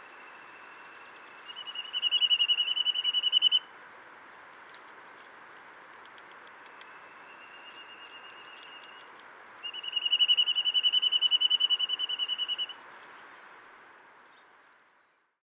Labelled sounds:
Corsican Nuthatch (Sitta whiteheadi)